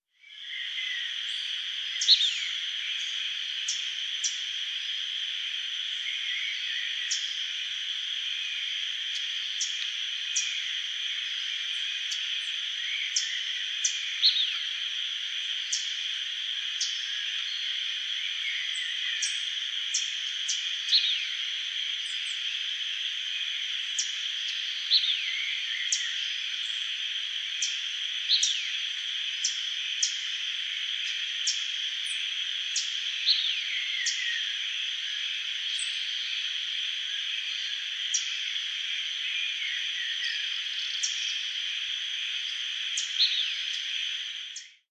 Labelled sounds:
Blackish Pewee (Contopus nigrescens)
- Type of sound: song
- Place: Tarapoto tunnel road, San Martín, Peru
- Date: 2008-01-03 07:30
- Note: ID certainty 100%. (Archiv. tape 525 side A track 99 seq. A)